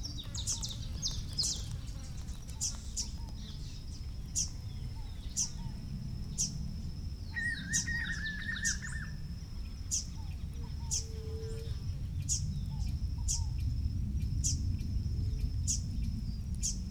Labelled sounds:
Yellow-bellied Seedeater (Sporophila nigricollis)
- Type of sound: song